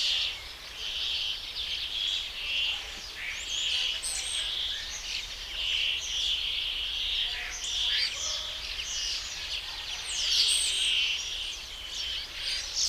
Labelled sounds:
Brambling (Fringilla montifringilla)
- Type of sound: song